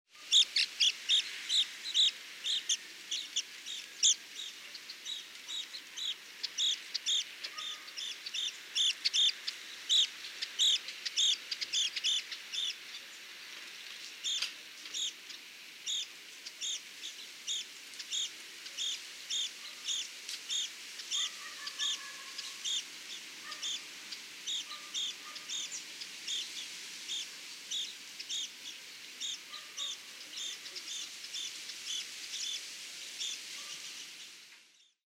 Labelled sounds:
Bronze Mannikin (Spermestes cucullata)